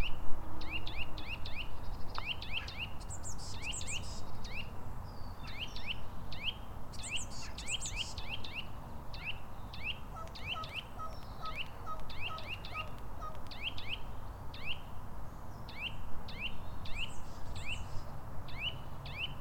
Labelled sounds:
Eurasian Nuthatch (Sitta europaea)
- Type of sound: call